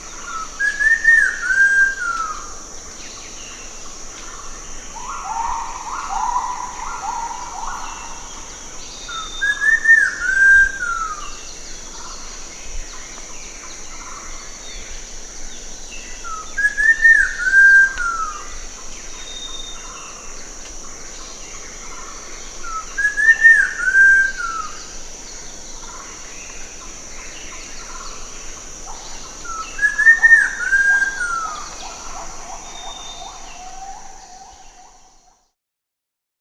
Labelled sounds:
Black-throated Wren-Babbler (Turdinus atrigularis)
- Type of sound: song